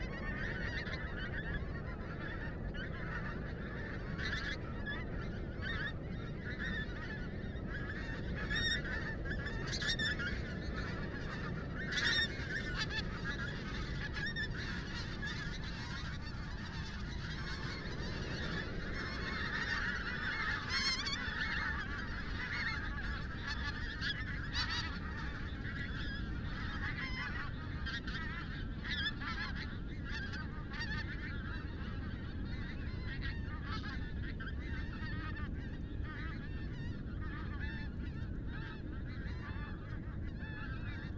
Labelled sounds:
Pink-footed Goose (Anser brachyrhynchus)